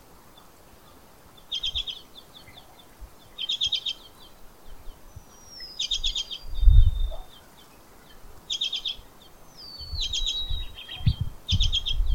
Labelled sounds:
Common Redpoll (Acanthis flammea)
- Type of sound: call
- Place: w of Hatcher Pass, Matanuska-Susitna, Alaska, United States
- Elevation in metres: 750
- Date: 2017-05-26 12:45